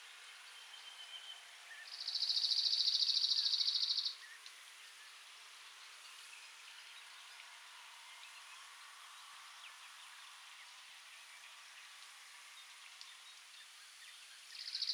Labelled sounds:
Cirl Bunting (Emberiza cirlus)
- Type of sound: song
- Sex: male
- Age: adult
- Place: Boujan-sur-Libron, Hérault, Occitanie, France
- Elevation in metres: 50
- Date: 2020-05-12 11:30